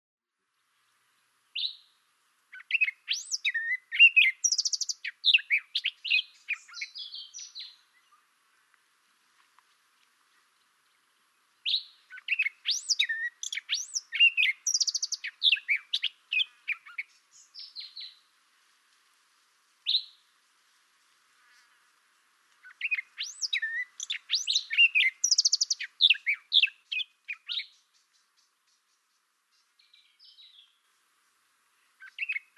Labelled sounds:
White-throated Robin-Chat (Cossypha humeralis)
- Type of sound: song
- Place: Mkhuze Game Reserve, Kwazulu-Natal, South Africa
- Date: 2014-11-03 11:00